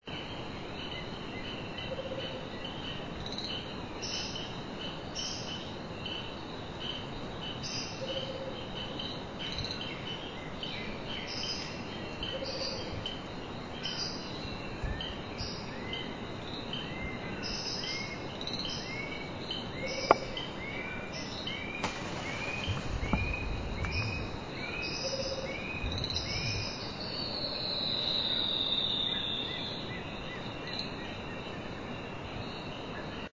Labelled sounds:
Rufous-capped Motmot (Baryphthengus ruficapillus)
- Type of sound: song
- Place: Brasil/RJ/Angra dos Reis/Ilha grande/redes ECOAVES, Brazil
- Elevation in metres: 220
- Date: 2012-07-14 06:36